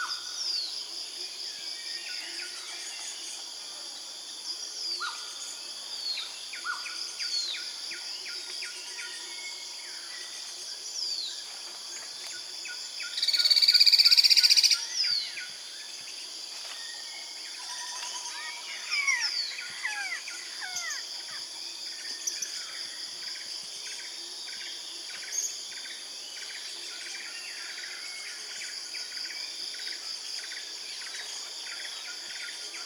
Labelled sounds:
Buff-rumped Woodpecker (Meiglyptes tristis)
- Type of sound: song